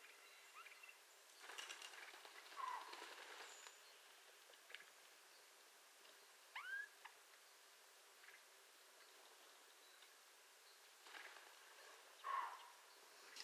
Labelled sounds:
Eared Quetzal (Euptilotis neoxenus)
- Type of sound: call